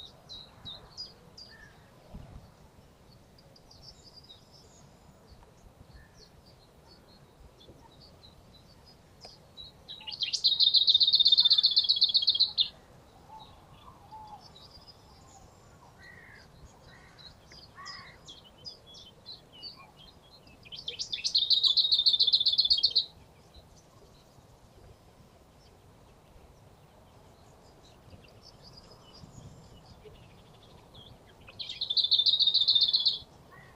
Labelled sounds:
Lesser Whitethroat (Curruca curruca)
- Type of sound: song